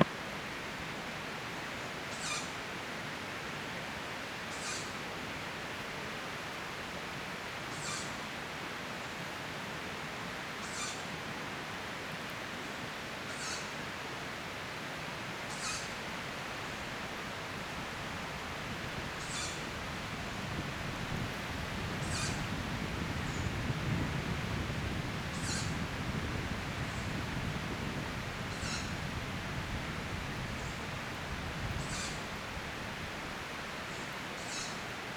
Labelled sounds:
Tawny Owl (Strix aluco)
- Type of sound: begging call
- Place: Bratislava, Bratislava III, Bratislava Region, Slovakia
- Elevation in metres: 280
- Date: 2023-05-17 21:00